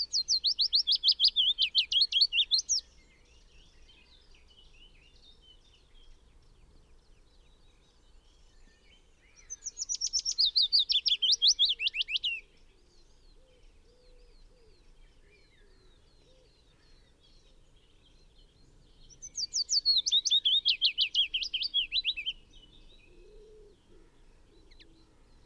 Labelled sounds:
Willow Warbler (Phylloscopus trochilus)
- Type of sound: song